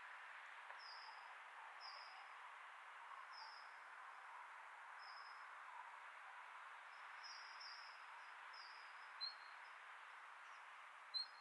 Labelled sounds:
Common Chiffchaff (Phylloscopus collybita)
- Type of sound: call